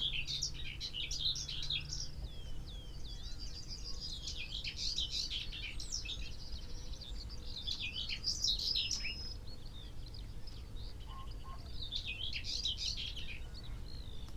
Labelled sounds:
Common Whitethroat (Curruca communis)
- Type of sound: song